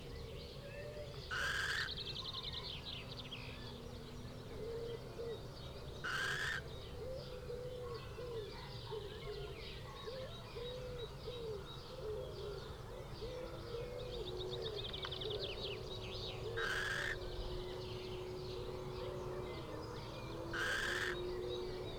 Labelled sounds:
Little Owl (Athene noctua)
- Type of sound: call
- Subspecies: vidalii
- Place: Ryedale District, (near Helperthorpe), North Yorkshire, England, United Kingdom
- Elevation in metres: 70
- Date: 2019-04-22 05:36
- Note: Little owl call ... not filtered ... pre-amped mics in SASS ... background noise ... recorded close to little owl nest site ... taken from extended recording